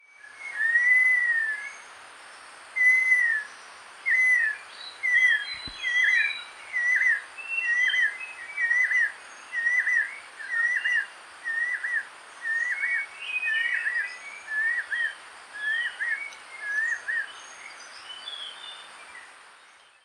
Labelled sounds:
Banded Kingfisher (Lacedo pulchella)
- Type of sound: song
- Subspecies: amabilis
- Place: Tad Fane, Paksong KM38, Champasak, Laos
- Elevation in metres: 950
- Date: 2024-03-08 17:30